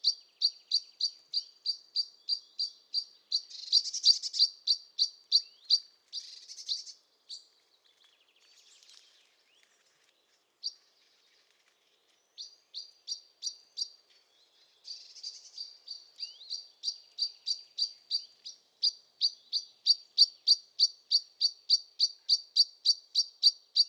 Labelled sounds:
European Pied Flycatcher (Ficedula hypoleuca)